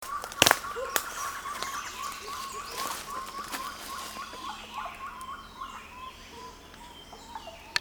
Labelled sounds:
Tody Motmot (Hylomanes momotula)
- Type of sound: song
- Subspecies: momotula
- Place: EcoFinca Luna del Puente, Santa Cruz de Yojoa, Cortés, Honduras
- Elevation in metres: 650
- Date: 2016-08-07 11:00